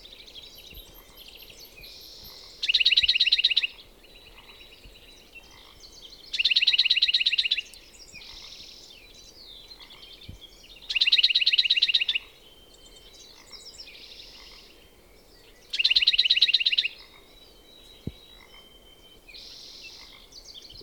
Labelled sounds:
Oak Titmouse (Baeolophus inornatus)